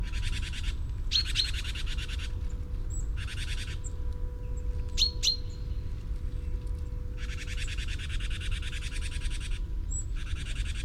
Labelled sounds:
Great Tit (Parus major)
- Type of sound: call
- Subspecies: newtoni
- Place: Ryedale District (near Helperthorpe), North Yorkshire, England, United Kingdom
- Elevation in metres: 80
- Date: 2009-02-03
- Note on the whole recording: Great tit call ... not filtered ... parabolic ... background noise ... recorded early morning